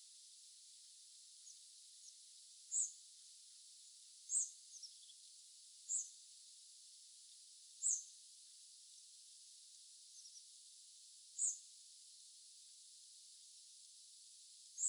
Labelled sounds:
Hawfinch (Coccothraustes coccothraustes)
- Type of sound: call